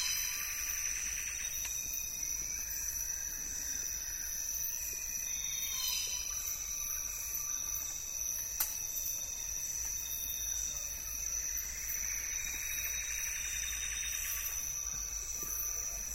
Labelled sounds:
Spangled Drongo (Dicrurus bracteatus)
- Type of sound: call